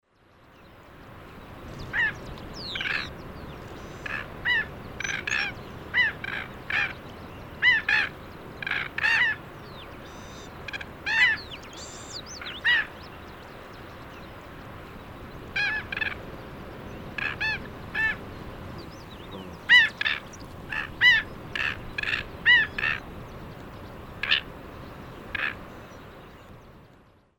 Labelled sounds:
Black-necked Stilt (Himantopus mexicanus)
- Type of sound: call
- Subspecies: mexicanus
- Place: Manabí: Pedernales, Ecuador
- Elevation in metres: 30
- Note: Moore et al. 2013: Bird Sounds of Ecuador DVD Several birds on ground. Edited